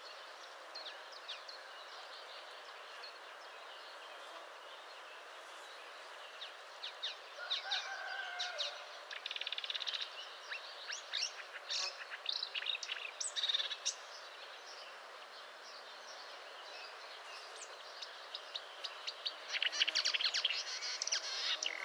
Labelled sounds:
Marsh Warbler (Acrocephalus palustris)
- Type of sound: song